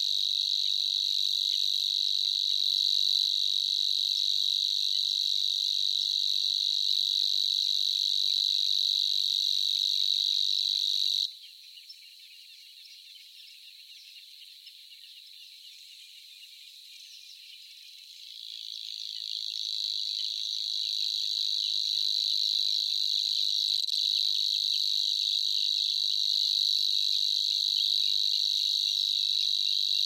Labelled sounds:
Savi's Warbler (Locustella luscinioides)
- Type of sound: song